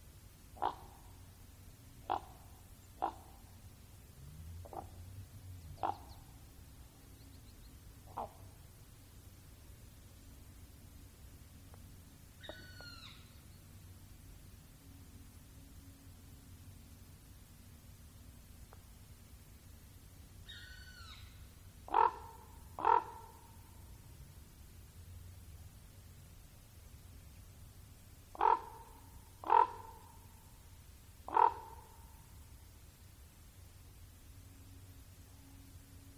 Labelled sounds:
Northern Raven (Corvus corax)
- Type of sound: call